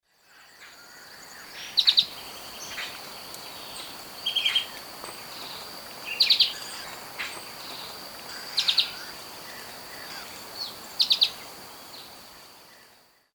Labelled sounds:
Thick-billed Euphonia (Euphonia laniirostris)
- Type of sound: call
- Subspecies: hypoxantha
- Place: Loja: Macará-Zapotillo road, Ecuador
- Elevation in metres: 600